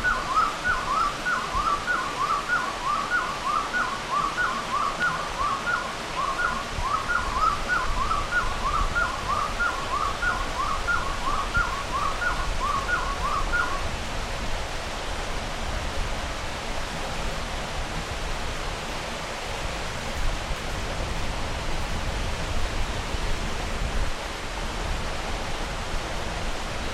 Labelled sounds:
Gorgeted Wood Quail (Odontophorus strophium)